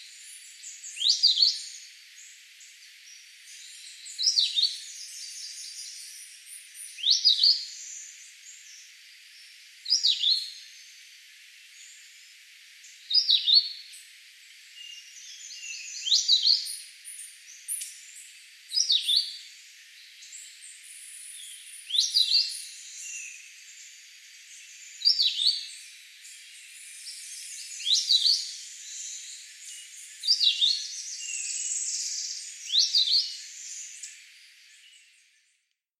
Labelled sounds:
Lesser Greenlet (Pachysylvia decurtata)
- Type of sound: song
- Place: Un Poco del Choco, Pichincha, Ecuador
- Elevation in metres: 1200
- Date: 2015-02-21 07:00